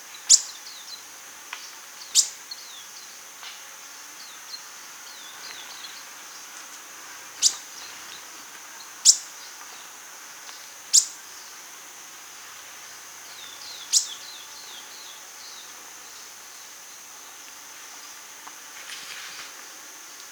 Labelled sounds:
Mrs. Gould's Sunbird (Aethopyga gouldiae)
- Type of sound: call